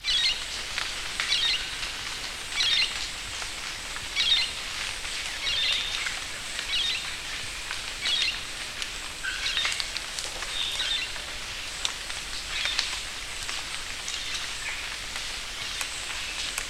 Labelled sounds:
Pileated Parrot (Pionopsitta pileata)
- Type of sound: ID certainty 80%. (Archiv. tape 322 side A track 11 seq. A)